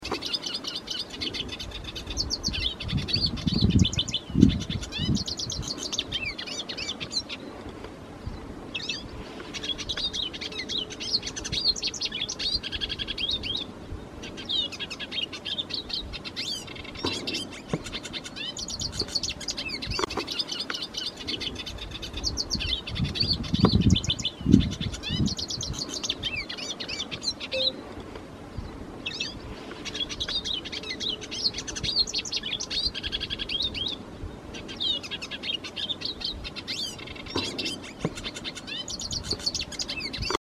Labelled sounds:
Hooded Siskin (Spinus magellanicus)
- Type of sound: song
- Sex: male
- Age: adult
- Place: Lago Uru Uru, Oruro, Bolivia
- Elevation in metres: 3700
- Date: 2017-02-02 13:30